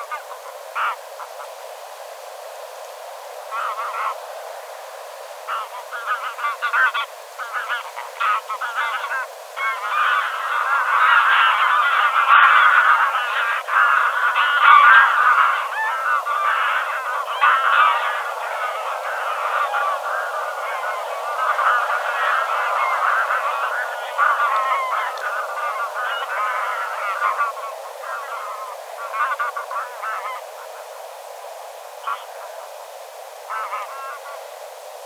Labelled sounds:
Greylag Goose (Anser anser)
- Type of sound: flight call